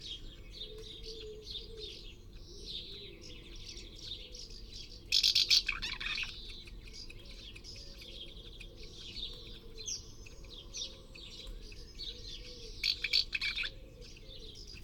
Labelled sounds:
Common House Martin (Delichon urbicum)
- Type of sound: call, flight call
- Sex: female, male
- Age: juvenile
- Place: Ryedale District (near Helperthorpe), North Yorkshire, England, United Kingdom
- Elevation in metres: 80
- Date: 2007-07-29 20:12